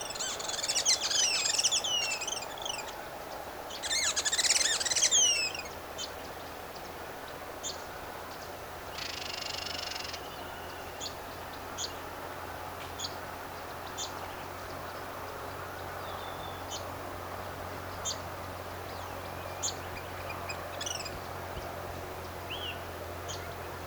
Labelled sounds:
Rose-throated Becard (Pachyramphus aglaiae)
- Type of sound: song